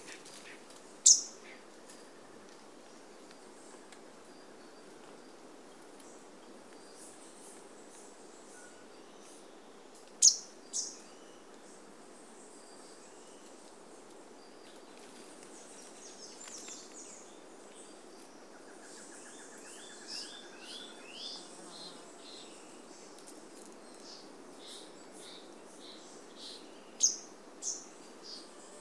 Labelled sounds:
Chestnut-capped Warbler (Basileuterus delattrii)
- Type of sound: call